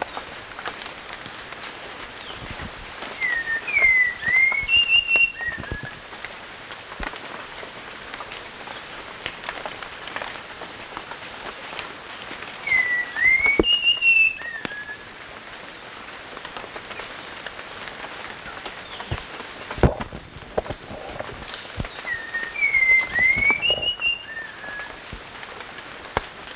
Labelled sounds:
Spot-winged Thrush (Geokichla spiloptera)
- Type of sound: song